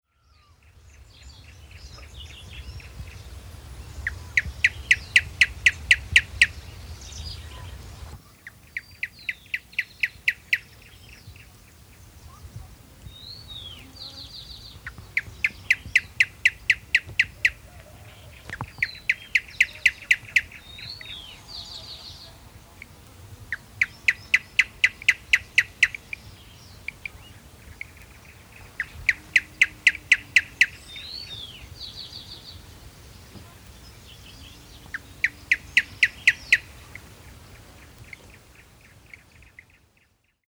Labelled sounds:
Elegant Crescentchest (Melanopareia elegans)
- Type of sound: song
- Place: 5km west of Abra Porculla, Lambayeque, Peru
- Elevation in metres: 1750
- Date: 2006-03-02 08:00